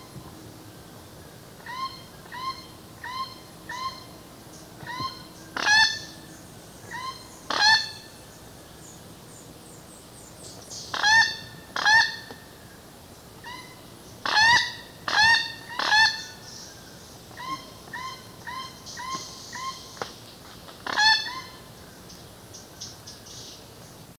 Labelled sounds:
Plate-billed Mountain Toucan (Andigena laminirostris)
- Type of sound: call